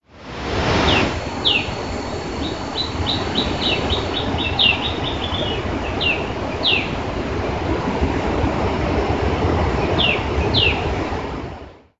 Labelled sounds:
Temminck's Babbler (Pellorneum pyrrogenys)
- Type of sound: song
- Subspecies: canicapillus
- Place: Mirad Irad Base Camp, Gunung Trus Madi, Sabah, Malaysia
- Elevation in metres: 900
- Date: 2016-07-27 06:38
- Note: Mobile phone recording. Ssp presumed from location